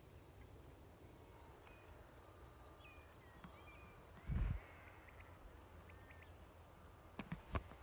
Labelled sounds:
Common Quail (Coturnix coturnix)
- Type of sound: song
- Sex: male
- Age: adult
- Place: Ireland, Wicklow, County Wicklow
- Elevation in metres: 10
- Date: 2019-06-07 22:30
- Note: Savi’s Warbler reeling at the start